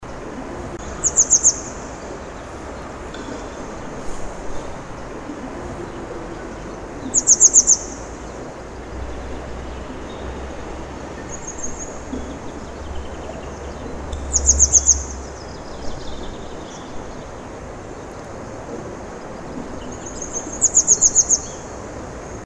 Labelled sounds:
Grey Wagtail (Motacilla cinerea)
- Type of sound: call
- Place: Palazzolo sull'Oglio, Provincia di Brescia, Lombardia, Italy
- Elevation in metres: 150
- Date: 2010-03-01 09:30